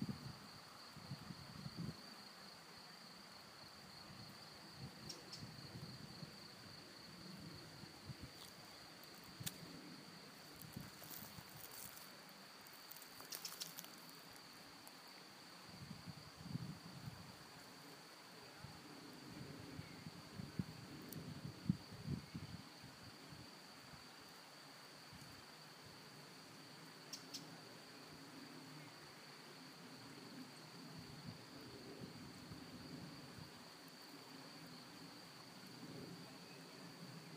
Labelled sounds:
Eurasian Wren (Troglodytes troglodytes)